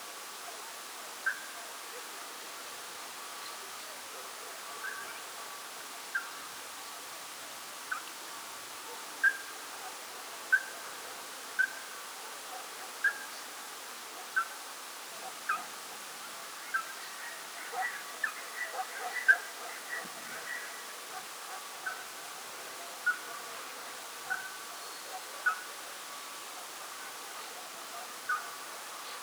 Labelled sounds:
Moustached Turca (Pteroptochos megapodius)
- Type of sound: call, song
- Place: Estero Margarita, Quilpué, Valparaíso, Chile
- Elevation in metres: 155
- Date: 2022-07-11 16:20
- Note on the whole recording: DCB 847-3